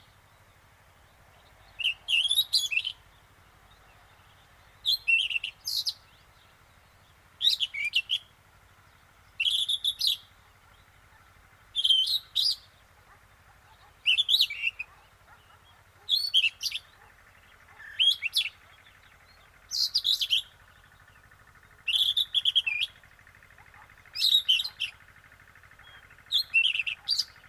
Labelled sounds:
Rufous-tailed Scrub Robin (Cercotrichas galactotes)